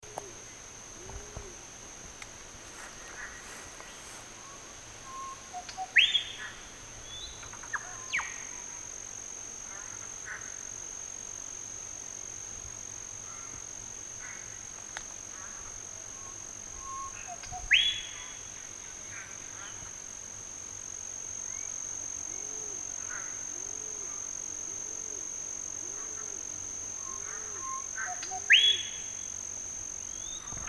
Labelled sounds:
Grey Shrikethrush (Colluricincla harmonica)
- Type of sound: song
- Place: Varirata National Park, National Capital District, Papua New Guinea
- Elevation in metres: 700
- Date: 2009-07-01 09:00